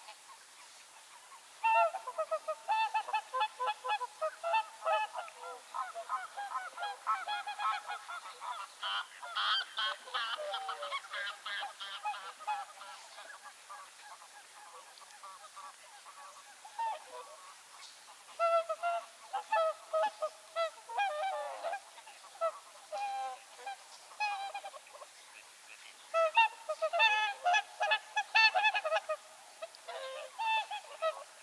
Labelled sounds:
Whooper Swan (Cygnus cygnus)